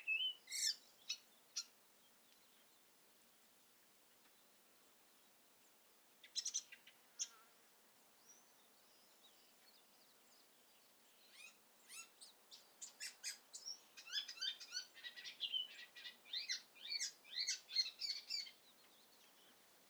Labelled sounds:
Icterine Warbler (Hippolais icterina)
- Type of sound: song